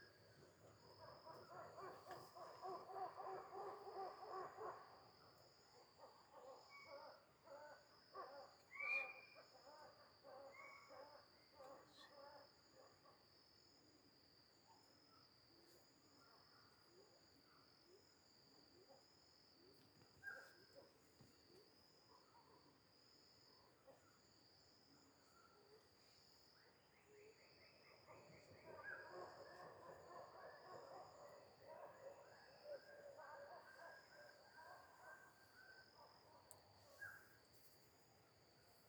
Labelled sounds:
Blyth's Hornbill (Rhyticeros plicatus)
- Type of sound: call, flight call
- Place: Torricelli Mountains (near Selep), Nuku District, Sandaun Province, Papua New Guinea
- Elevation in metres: 850
- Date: 2023-08-02 10:52